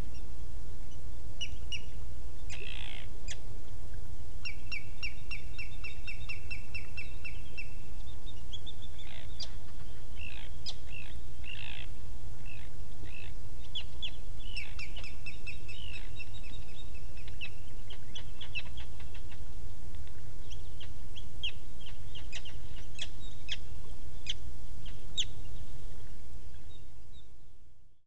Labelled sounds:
Common Greenshank (Tringa nebularia)
- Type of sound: call